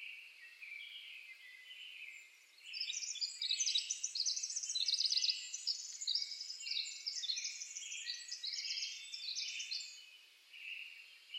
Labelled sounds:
Pacific Wren (Troglodytes pacificus)
- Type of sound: song